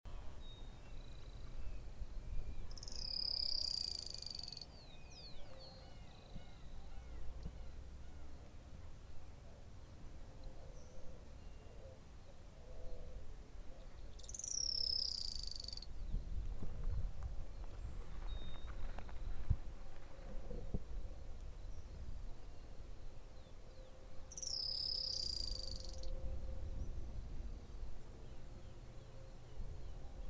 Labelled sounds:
Short-billed Canastero (Asthenes baeri)
- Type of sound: song
- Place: Reserva Pedro Luro, Toay, La Pampa, Argentina
- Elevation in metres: 190
- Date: 2011-11-13 16:00